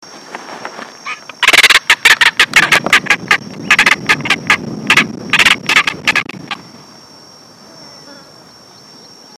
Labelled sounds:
Northern Black Korhaan (Afrotis afraoides)
- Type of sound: call
- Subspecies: afraoides
- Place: Benfontijn Gamereserve, Lejweleputswa, Free State, South Africa
- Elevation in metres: 1200
- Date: 2013-01-05